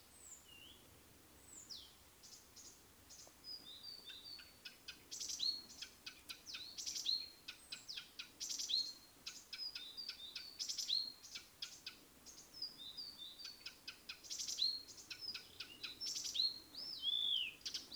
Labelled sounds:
Blyth's Reed Warbler (Acrocephalus dumetorum)
- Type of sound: song